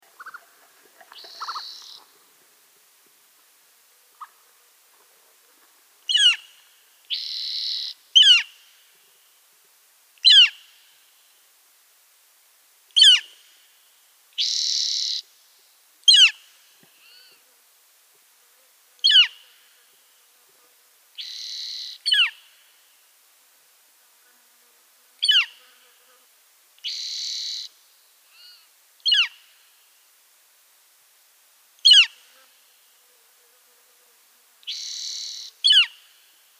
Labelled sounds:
Northern Flicker (Colaptes auratus)
- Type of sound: call
- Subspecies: collaris
- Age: adult
- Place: Mike's Sky Rancho, Sierra San Pedro Martir, Baja California, Mexico
- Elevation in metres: 1200
- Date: 2021-05-18 18:20
- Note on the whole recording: flew in with quavering calls and landed on top of a 15 m pinyon pine in which a Spotted Towhee was singing, and gave a long series of regular calls, flying off with a few more quavering/chortling calls; f.k.a. C. a. martirensis